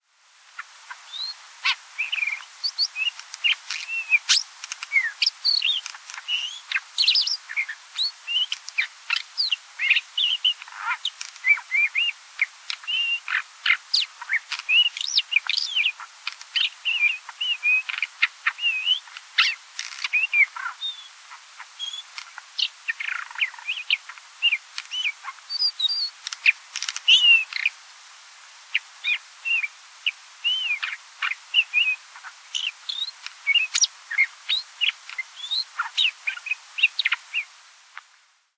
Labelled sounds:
Ant-eating Chat (Myrmecocichla formicivora)
- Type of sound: song
- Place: Near Martindale, Eastern Cape, South Africa
- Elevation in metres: 240
- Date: 2018-06-02 12:29
- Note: Singing from a fence pole, including some mimicry